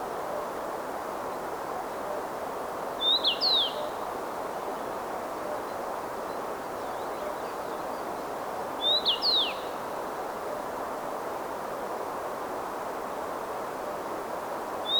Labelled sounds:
Common Rosefinch (Carpodacus erythrinus)
- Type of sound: song